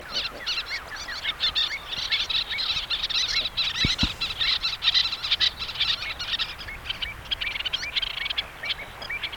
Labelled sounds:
Little Tern (Sternula albifrons)
- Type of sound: call
- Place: Falsterbo, Nabben - the tip only, Sweden
- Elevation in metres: 2
- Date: 2010-05-20 06:02
- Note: Weak and very short also common shelduck